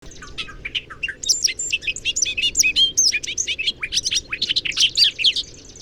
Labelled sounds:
Bobolink (Dolichonyx oryzivorus)
- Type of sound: song
- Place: Horicon Marsh, Dodge Co, Wisconsin, United States
- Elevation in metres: 279
- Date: 2009-06-20 07:30